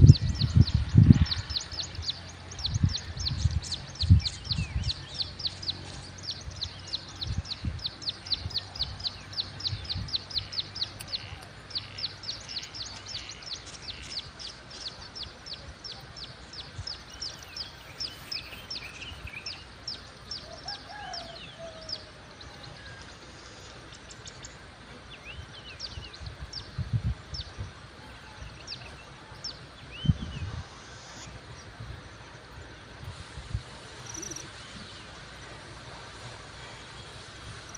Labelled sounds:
Coastal Cisticola (Cisticola haematocephalus)
- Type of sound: call